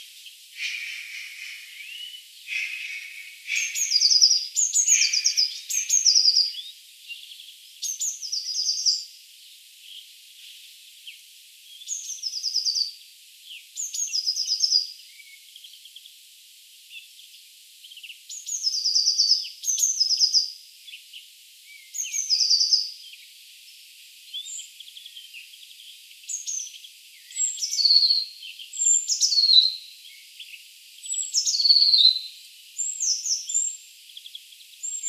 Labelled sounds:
Eurasian Blue Tit (Cyanistes caeruleus)